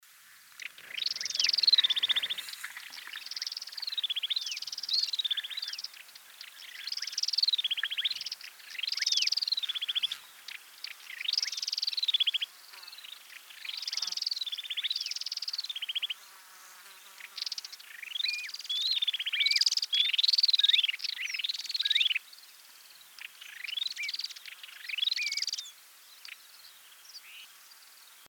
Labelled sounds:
Hunter's Cisticola (Cisticola hunteri)
- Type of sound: song
- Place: Aberdares NP, Nyeri County, Kenya
- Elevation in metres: 3000
- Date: 2018-11-28 12:07